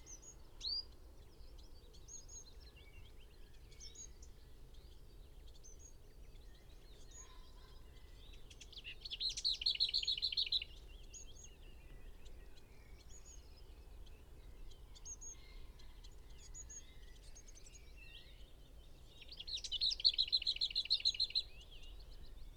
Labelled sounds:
Lesser Whitethroat (Curruca curruca)
- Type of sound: song